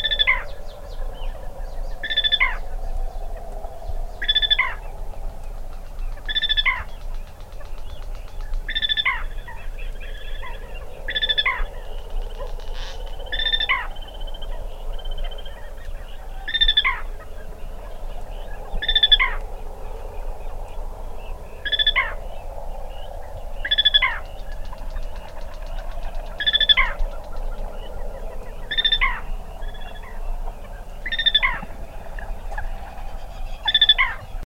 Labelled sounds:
Black Rail (Laterallus jamaicensis)
- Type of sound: song